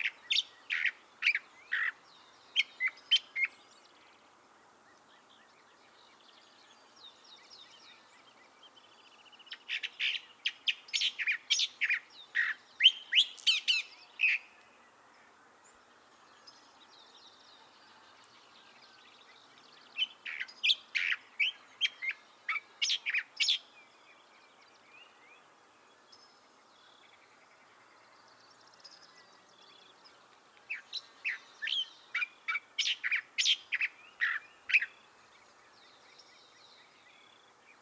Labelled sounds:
California Thrasher (Toxostoma redivivum)
- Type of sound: song